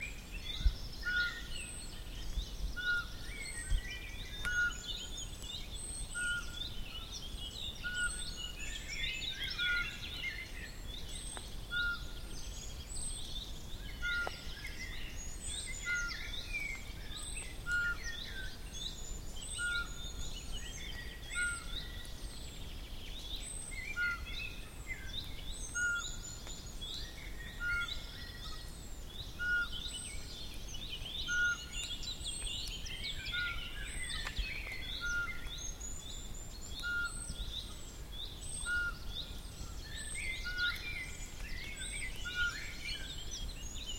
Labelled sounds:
Eurasian Pygmy Owl (Glaucidium passerinum)
- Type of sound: song
- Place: Siegen-Wittgenstein (near Hilchenbach), Arnsberg, North Rhine-Westphalia, Germany
- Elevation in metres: 360
- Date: 2014-05-13 07:30